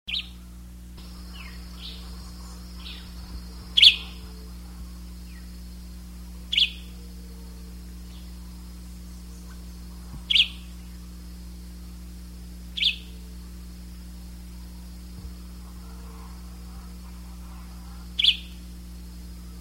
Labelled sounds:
Fawn-breasted Wren (Cantorchilus guarayanus)
- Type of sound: call, song
- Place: Santa Isabel Road, near Jaguar Ecological Reserve, MT, Brazil
- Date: 2002-06-06 6:55